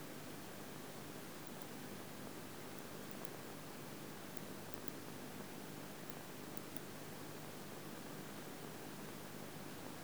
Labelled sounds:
Greek Ornate Bush-cricket (Metaplastes oertzeni)
- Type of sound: calling song
- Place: Akhaia, Kalentzi at Erymanthos, Greece
- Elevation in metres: 900
- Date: 1986-07-15